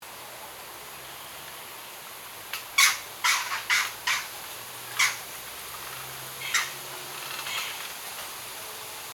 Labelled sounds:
Jamaican Woodpecker (Melanerpes radiolatus)
- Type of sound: call
- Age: adult
- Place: Drapers, Portland Parish, Jamaica
- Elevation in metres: 130
- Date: 2022-12-16 07:00
- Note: About 10m away in manicured hotel gardens surrounded by forest